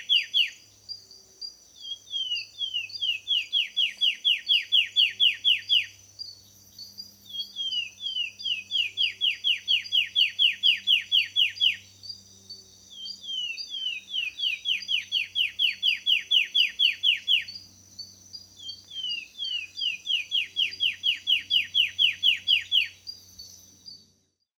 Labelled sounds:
Riverbank Warbler (Myiothlypis rivularis)